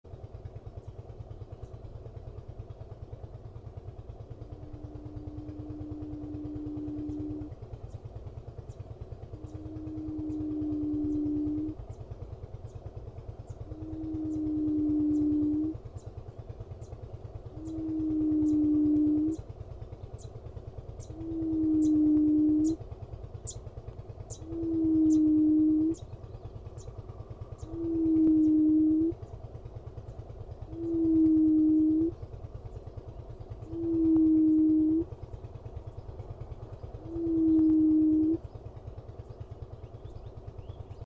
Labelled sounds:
Common Buttonquail (Turnix sylvaticus)
- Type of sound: song
- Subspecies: sylvaticus
- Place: sidi moussa-oualidia, el jadida, marruecos, Morocco
- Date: 2017-06-21